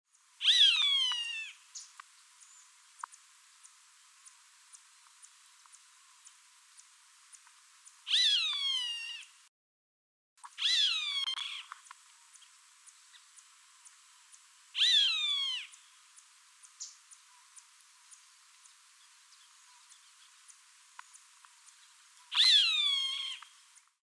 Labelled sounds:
Roadside Hawk (Rupornis magnirostris)
- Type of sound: song
- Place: Colima, Cuscatlan, El Salvador
- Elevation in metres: 260
- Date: 2012-12-20
- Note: Low quality recording. Amplified